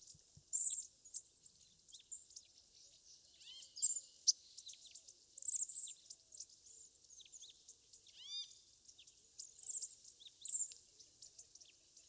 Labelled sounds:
American Bushtit (Psaltriparus minimus)
- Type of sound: call
- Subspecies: melanotis
- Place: San Pablo Etla, San Pablo Etla, Oaxaca, Mexico
- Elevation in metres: 1700
- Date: 2021-03-07 08:30